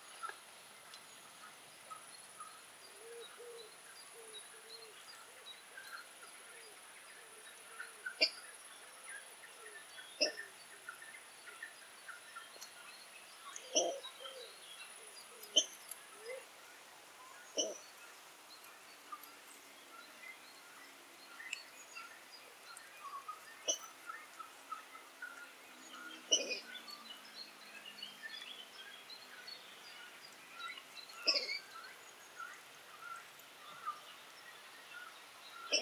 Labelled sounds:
Water Rail (Rallus aquaticus)
- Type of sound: call